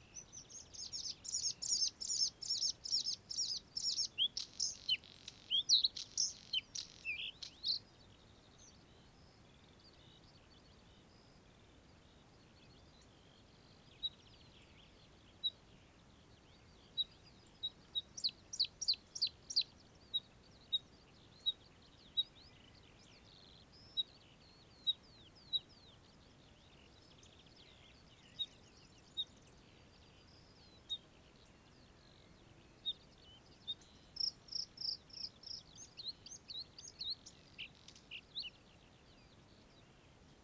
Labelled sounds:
Bluethroat (Luscinia svecica)
- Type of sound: song